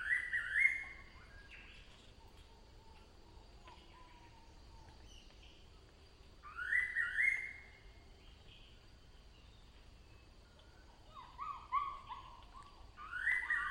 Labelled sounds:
Noisy Pitta (Pitta versicolor)
- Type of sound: call